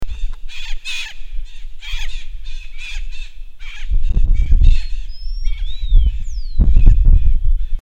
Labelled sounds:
Golden-plumed Parakeet (Leptosittaca branickii)
- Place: Santa Rosa de Cabal, Risaralda, Colombia
- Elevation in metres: 2400
- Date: 2023-02-10 11:00